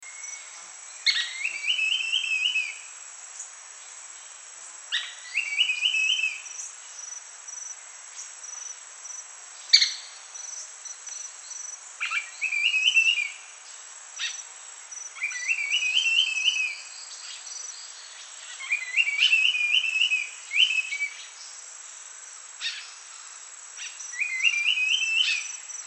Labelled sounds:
Bright-rumped Attila (Attila spadiceus)
- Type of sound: song
- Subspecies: citreopyga
- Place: Esquinas lodge, Piedras Blancas NP, Puntarenas, Costa Rica
- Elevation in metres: 260
- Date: 2016-12-13 09:40